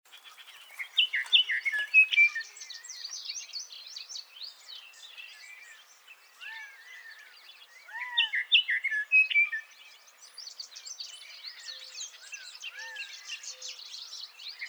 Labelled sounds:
Scott's Oriole (Icterus parisorum)
- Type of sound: call, song
- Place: Portal, Arizona, United States
- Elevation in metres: 1400
- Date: 2009-05-02 08:55